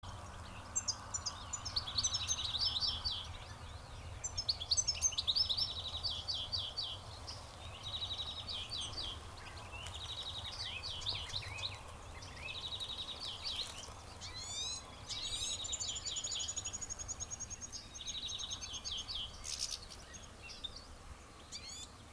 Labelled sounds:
European Goldfinch (Carduelis carduelis)
- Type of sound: song
- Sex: male
- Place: Sharlyksky District, Orenburgskaya oblast, Russian Federation
- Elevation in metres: 170
- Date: 2014-04-27 04:30